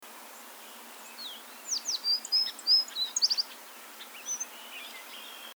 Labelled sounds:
American Tree Sparrow (Spizelloides arborea)
- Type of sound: song
- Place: Prairie Green, Kane County, Illinois, United States
- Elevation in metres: 220
- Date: 2017-04-11 07:59